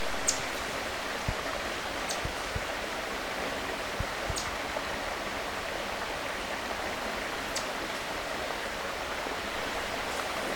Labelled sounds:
Outcrop Sabrewing (Campylopterus calcirupicola)
- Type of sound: call
- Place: Lapa Grande State Park, Montes Claros, Minas Gerais, Brazil
- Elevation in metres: 850
- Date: 2018-11-28 12:30
- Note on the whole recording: One bird calling near an unoccupied nest, about 5m above a stream